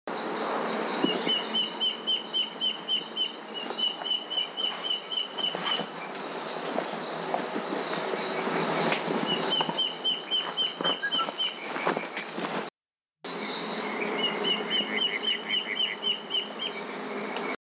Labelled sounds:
Rufous-breasted Antpitta (Grallaricula leymebambae)
- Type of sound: song
- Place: Abra Patricia, Amazonas, Peru
- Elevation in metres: 2000
- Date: 1998-08-26